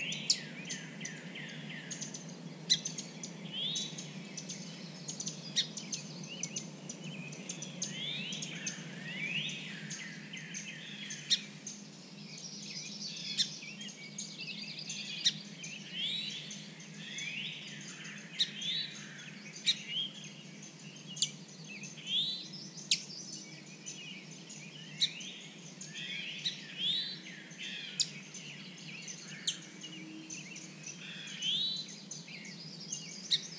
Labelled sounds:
Song Sparrow (Melospiza melodia)